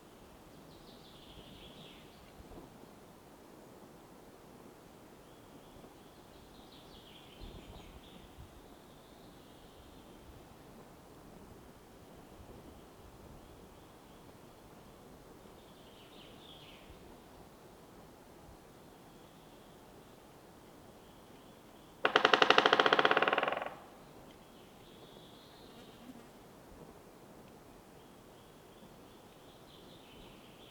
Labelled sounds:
White-backed Woodpecker (Dendrocopos leucotos)
- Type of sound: drumming